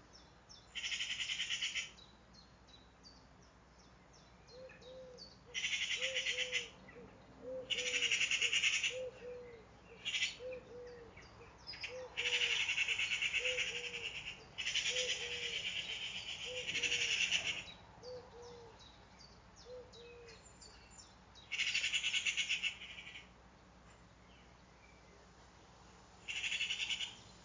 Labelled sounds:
Eurasian Magpie (Pica pica)
- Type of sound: call